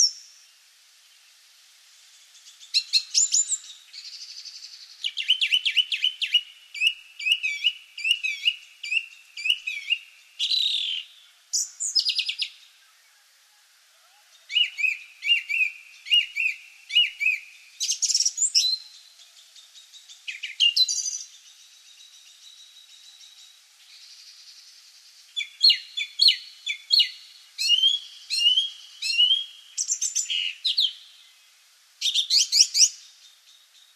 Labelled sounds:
Song Thrush (Turdus philomelos)
- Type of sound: song